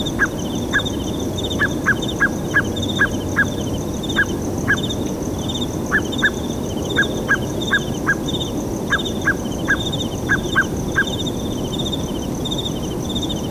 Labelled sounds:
Common Poorwill (Phalaenoptilus nuttallii)
- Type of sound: flight call
- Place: East Loma Alta Drive, Altadena, Los Angeles County, California, United States
- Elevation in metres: 460
- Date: 2018-03-12 19:34
- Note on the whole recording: Flight calls recorded at dusk while the bird was perched on a rock near the top of a roadcut on the edge of suburban neighborhood. Equipment: Sony PCM-M10 recorder, Sennheiser ME62 microphone, and a Telinga 22 inch parabola. Edits to the file: trimmed and normalized to -3 dB